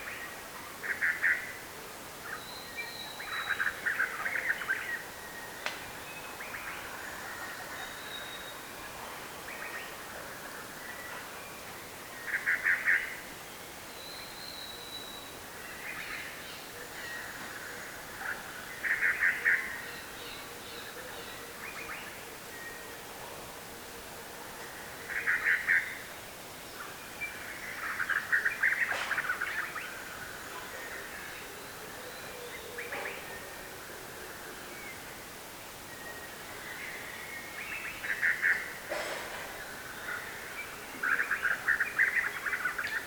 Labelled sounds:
Little Greenbul (Eurillas virens)
- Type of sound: song
- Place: Suni camp, Chita Forest, southern Udzungwa Scarp, Tanzania
- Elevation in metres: 1502
- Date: 2019-07-15 07:15